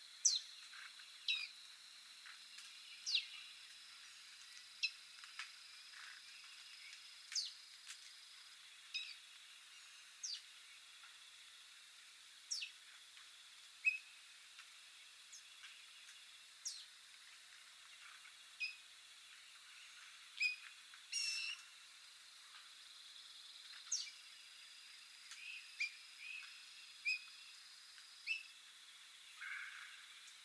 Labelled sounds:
Blue-grey Gnatcatcher (Polioptila caerulea)